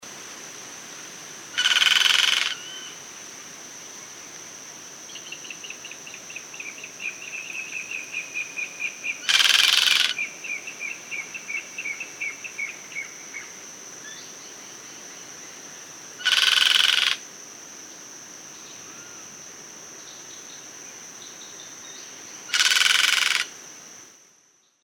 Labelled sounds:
Sunbittern (Eurypyga helias)
- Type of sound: call
- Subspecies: helias
- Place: Pousada Araras, Pantanal, MT, Brazil
- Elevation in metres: 120
- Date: 2003-12-04 09:11
- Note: Araras Eco Lodge. In tree in gallery forest, 7-8 m above the ground